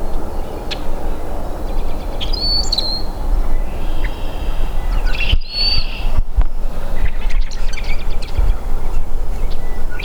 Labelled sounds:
Rusty Blackbird (Euphagus carolinus)